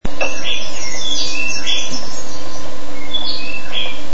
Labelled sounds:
Grey-breasted Wood Wren (Henicorhina leucophrys)
- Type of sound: song
- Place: Henri Pittier Nat. Park, Venezuela